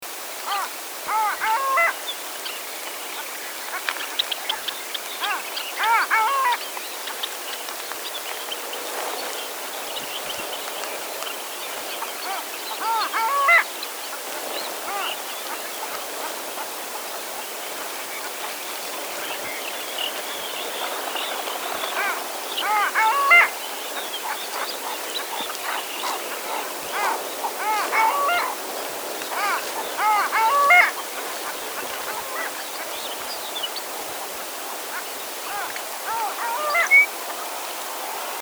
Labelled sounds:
Long-tailed Duck (Clangula hyemalis)
- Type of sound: call
- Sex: male
- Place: Gaswell Road, Barrow, North Slope Borough, Alaska, United States
- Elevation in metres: 0
- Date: 2015-06-14 11:49